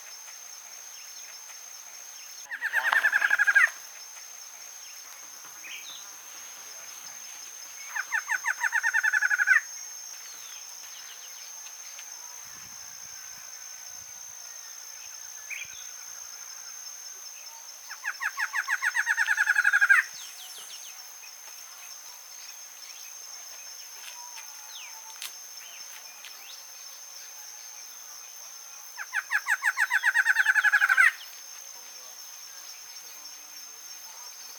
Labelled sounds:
Barred Antshrike (Thamnophilus doliatus)
- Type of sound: call
- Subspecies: capistratus
- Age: adult
- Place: Araripe National Forest, Crato, Ceará State, Brazil
- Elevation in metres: 900
- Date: 2022-03-20 09:00
- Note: Calls from a single individual